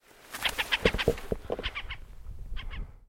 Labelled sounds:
Noble Snipe (Gallinago nobilis)
- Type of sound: flight call
- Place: Papallacta Pass, Napo, Ecuador
- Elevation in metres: 4100
- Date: 2016-07-04 16:00
- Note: Bird flushed very close underfoot from boggy lakeside